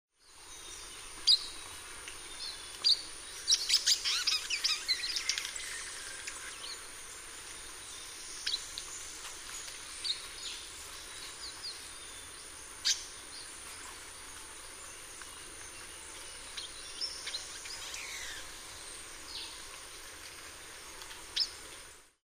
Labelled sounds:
Crested Malimbe (Malimbus malimbicus)
- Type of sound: song
- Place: Atewa Range, Sagyimase, Ghana
- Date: 2022-03-11 10:30